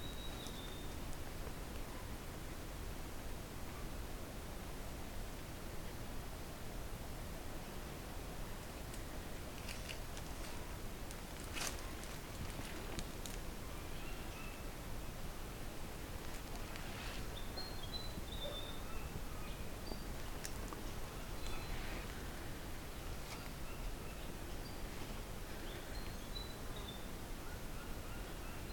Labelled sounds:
Spangled Honeyeater (Melipotes ater)
- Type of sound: song